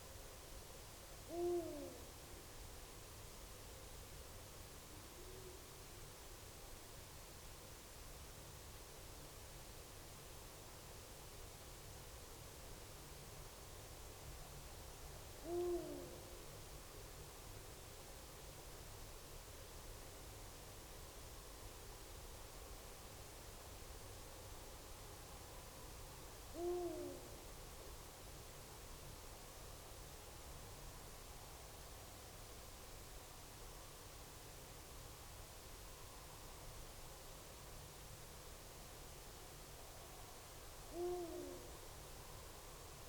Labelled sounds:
Eurasian Eagle-Owl (Bubo bubo)
- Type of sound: song